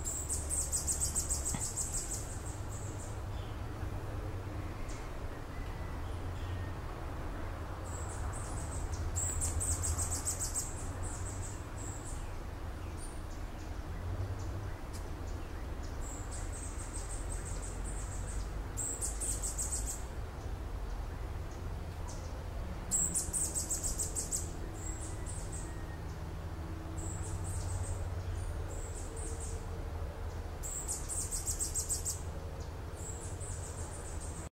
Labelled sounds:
Blue-throated Sapphire (Chlorestes eliciae)
- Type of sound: song